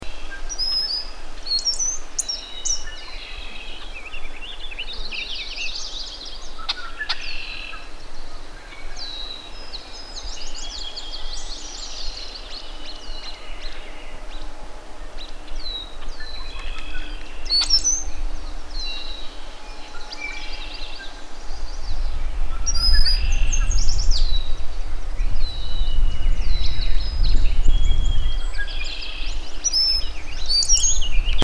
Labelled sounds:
Brown-headed Cowbird (Molothrus ater)
- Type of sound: call
- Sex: male
- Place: 3 km south of Fishing Lake, SK, Canada
- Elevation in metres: 3
- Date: 2013-06-04 19:37